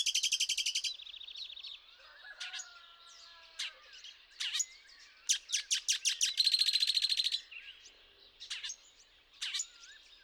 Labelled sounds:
White-throated Towhee (Melozone albicollis)
- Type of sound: song